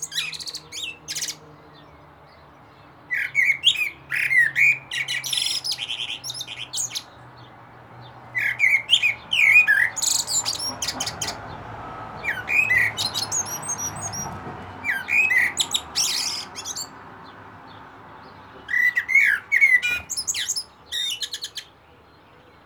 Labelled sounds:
Common Blackbird (Turdus merula)
- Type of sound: song